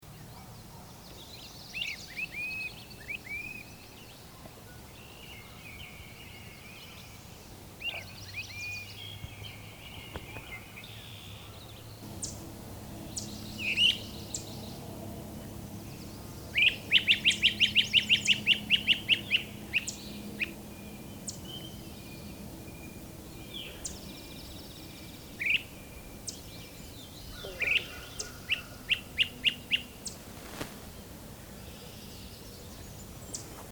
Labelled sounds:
Great Crested Flycatcher (Myiarchus crinitus)
- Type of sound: call, song
- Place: Harmony (near Ashville), Chautauqua County, New York, United States
- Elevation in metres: 440
- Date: 2016-05-22 08:46